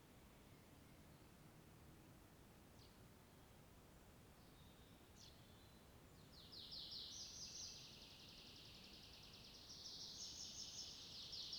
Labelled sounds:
Tree Pipit (Anthus trivialis)
- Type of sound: song